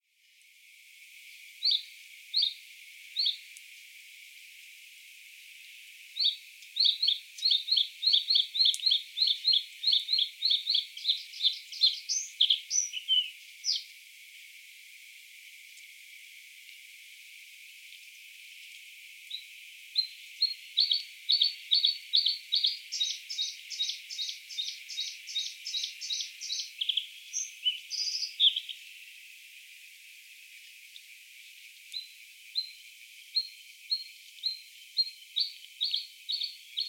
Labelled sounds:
Bluethroat (Luscinia svecica)
- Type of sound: song
- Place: Gartower See, Gartow, Niedersachsen, Germany
- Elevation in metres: 10
- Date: 2016-05-06 22:00
- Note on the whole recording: Luscinia svecica?